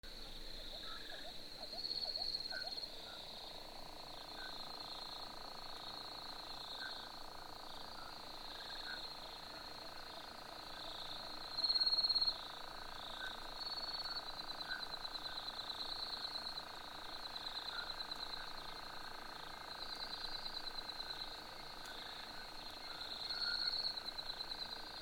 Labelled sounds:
Rufous-cheeked Nightjar (Caprimulgus rufigena)
- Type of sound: call
- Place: Mmabolela Reserve, Limpopo, South Africa
- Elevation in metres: 750
- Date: 2014-11-19 22:30
- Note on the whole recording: 5 minute long call. Recorded by a waterhole in arid thornveld savannah. I was not present at the time of the recording and was a few kilometres away. In the background you can hear the light, droning buzzing of beetles. Recording has been amplified significantly. It was a clear, warm night in the savannah